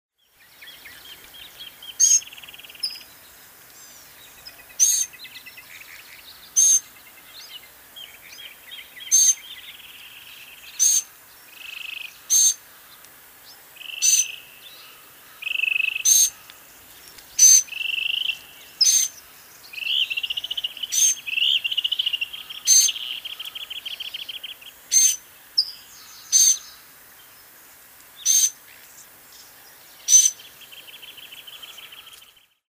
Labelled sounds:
Northern Mockingbird (Mimus polyglottos)
- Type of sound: call
- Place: Rice Canyon, Chula Vista, San Diego County, California, United States
- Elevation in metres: 90
- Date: 2019-06-19 07:54